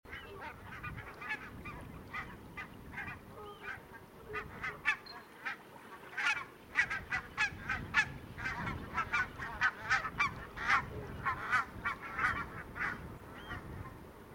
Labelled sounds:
Barnacle Goose (Branta leucopsis)
- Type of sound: call
- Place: Nieuwvliet, Sluis, Zeeland, Netherlands
- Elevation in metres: 0
- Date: 2015-03-22 08:30